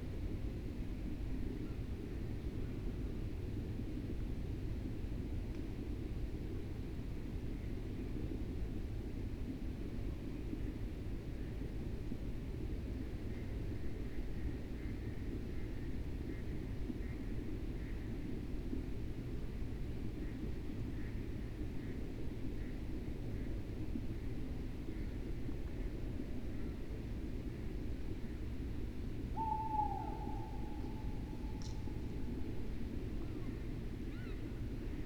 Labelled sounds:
Tawny Owl (Strix aluco)
- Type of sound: song